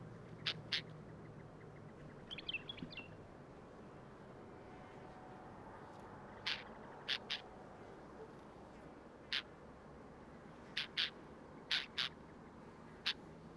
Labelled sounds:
Red-tailed Wheatear (Oenanthe chrysopygia)
- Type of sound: call
- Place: Masafi, Ras al Khaimah, United Arab Emirates
- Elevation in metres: 500
- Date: 2022-10-27 08:00